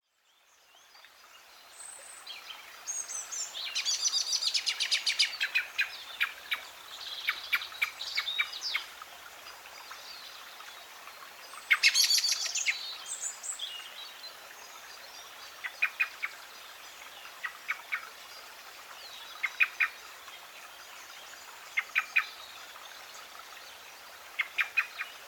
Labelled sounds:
Common Blackbird (Turdus merula)
- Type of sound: call, flight call, song
- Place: Córdoba (near Santa María de Trassierra), Córdoba, Andalucía, Spain
- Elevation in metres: 420
- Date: 2020-02-04